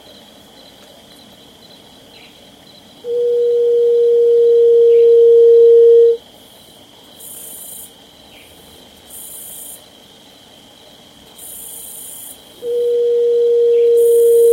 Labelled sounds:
Buff-spotted Flufftail (Sarothrura elegans)
- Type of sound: call
- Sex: male
- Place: Grahamstown, Western District, Eastern Cape, South Africa
- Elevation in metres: 550
- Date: 2016-10-31 21:00
- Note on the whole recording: Advertising call of male bird given from an elevated perch